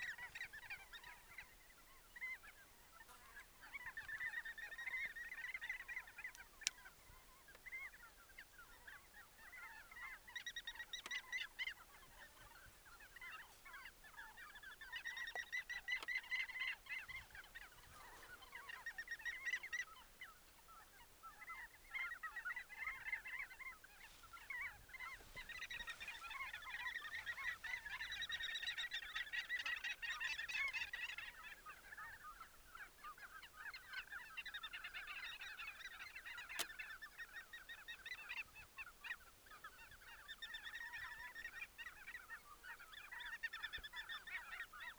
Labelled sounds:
Crab-plover (Dromas ardeola)
- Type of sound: call